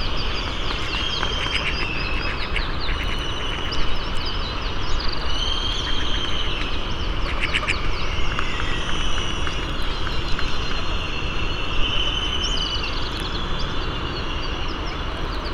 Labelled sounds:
Laysan Duck (Anas laysanensis)
- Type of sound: call